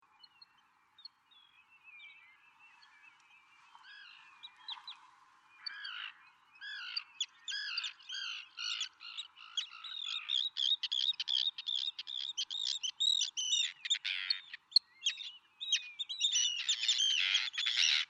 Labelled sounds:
Arctic Tern (Sterna paradisaea)
- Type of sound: call
- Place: Lauwersmeer, Friesland, Netherlands
- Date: 2007-05-18 09:30
- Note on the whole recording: Two birds interacting in flight